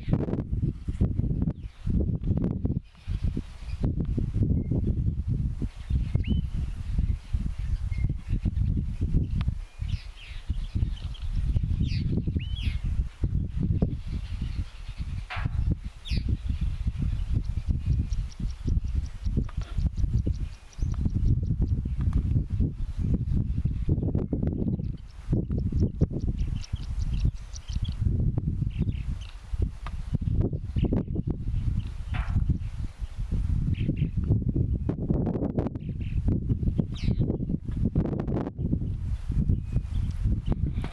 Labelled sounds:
South African Cliff Swallow (Petrochelidon spilodera)
- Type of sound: call